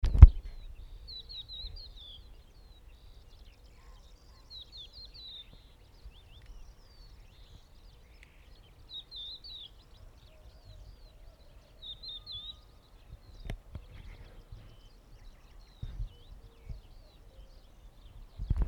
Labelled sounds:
Crested Lark (Galerida cristata)
- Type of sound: flight call, song
- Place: Gmina Jarocin (near Siedlemin), jarociński, wielkopolskie, Poland
- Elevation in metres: 130
- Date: 2019-06-09 07:00